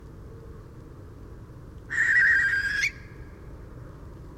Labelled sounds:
Western Barn Owl (Tyto alba)
- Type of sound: song
- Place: Saint-Junien, Haute-Vienne, Nouvelle-Aquitaine, France
- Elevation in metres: 220
- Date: 2021-10-30 20:36